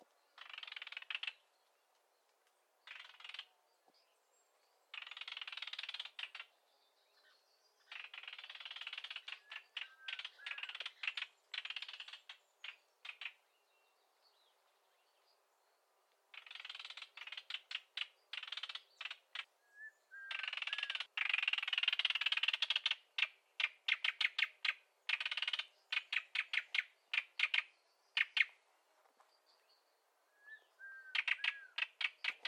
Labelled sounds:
Plain-tailed Wren (Pheugopedius euophrys)
- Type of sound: call
- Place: Yangana (Arsenio Castillo) (near Yangana), Loja, Loja, Ecuador
- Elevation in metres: 2300
- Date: 2016-10-24 08:30